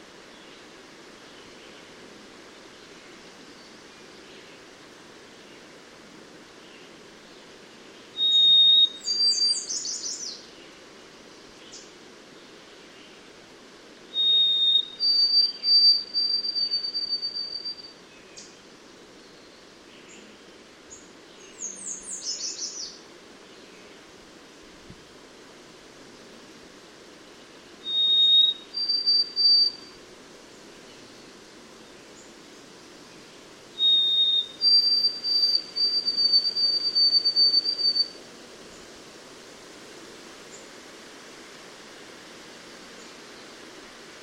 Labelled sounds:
White-throated Sparrow (Zonotrichia albicollis)
- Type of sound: song